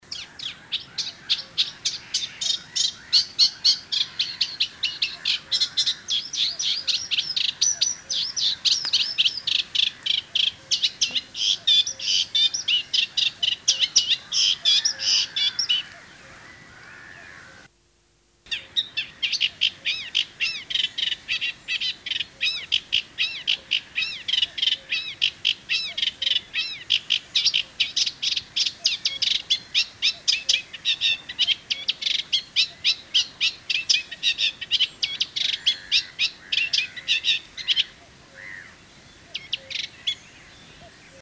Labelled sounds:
Eurasian Reed Warbler (Acrocephalus scirpaceus)
- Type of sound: song
- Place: Gurre Sø, Denmark
- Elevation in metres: 10
- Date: 1982-05-25